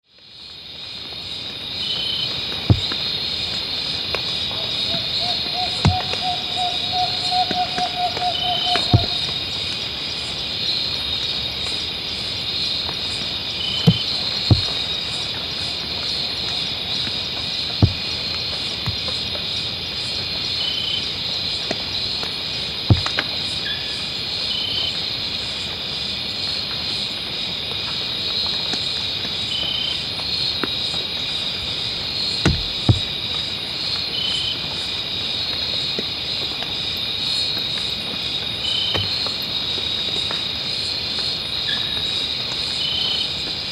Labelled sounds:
Rufescent Screech Owl (Megascops ingens)
- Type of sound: call
- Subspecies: ingens
- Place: Morona-Santiago: w-slope Cord. de Cutucú, Ecuador
- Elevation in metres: 1400
- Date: 2002-08-22 19:00